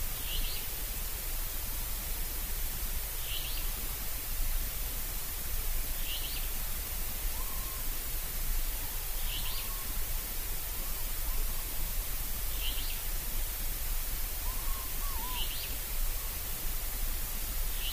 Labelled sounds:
Alder Flycatcher (Empidonax alnorum)
- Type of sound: song